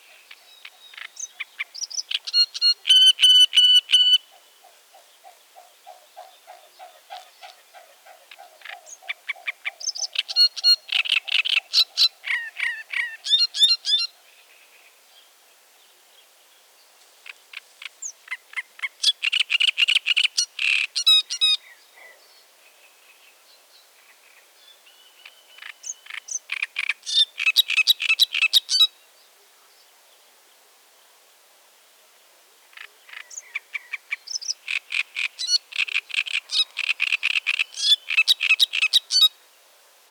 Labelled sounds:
Great Reed Warbler (Acrocephalus arundinaceus)
- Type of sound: song